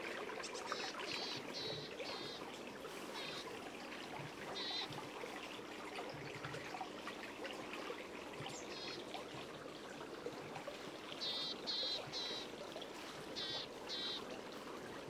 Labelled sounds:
Willow Tit (Poecile montanus)
- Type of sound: call
- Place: Arrondissement de Dole (near Villers-Farlay), Jura, Bourgogne-Franche-Comté, France
- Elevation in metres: 220
- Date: 2022-11-15 16:00